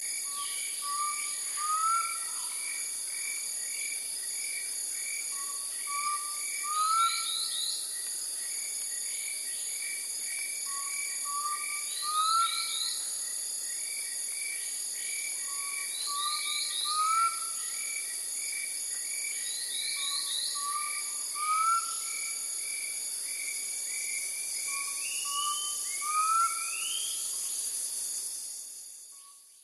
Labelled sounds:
Black Cuckoo (Cuculus clamosus)
- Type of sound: song
- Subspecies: gabonensis
- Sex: male
- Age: adult
- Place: Mikongo, Lope, Ogooué-Ivindo, Gabon
- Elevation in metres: 420
- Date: 2022-10-26 16:30